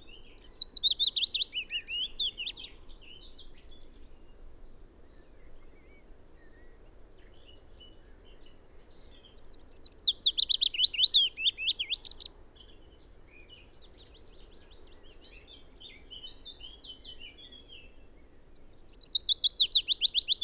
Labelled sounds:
Willow Warbler (Phylloscopus trochilus)
- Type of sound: song